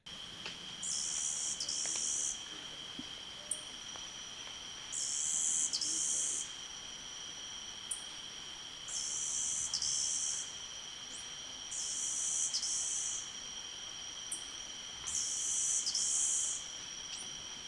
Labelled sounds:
Orange-billed Sparrow (Arremon aurantiirostris)
- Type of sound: call, song
- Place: Caldas, Norcasia, Corregimiento de Norcasia-La Acacia-Campamento Miel 1, Colombia
- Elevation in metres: 571
- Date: 1994-03-16